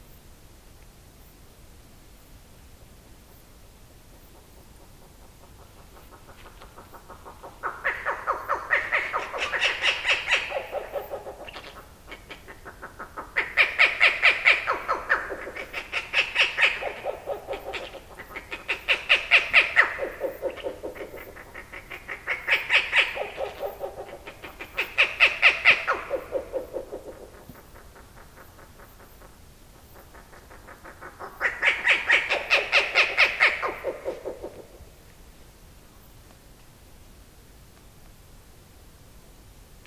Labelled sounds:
Rufous-legged Owl (Strix rufipes)
- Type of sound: call